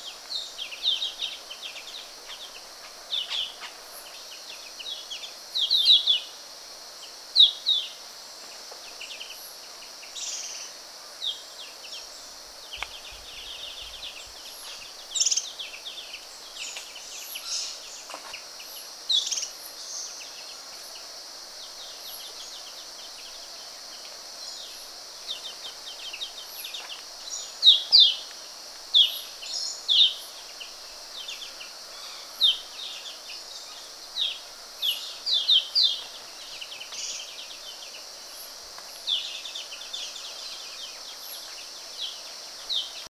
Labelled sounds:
Yellow-throated White-eye (Zosterops metcalfii)
- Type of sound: call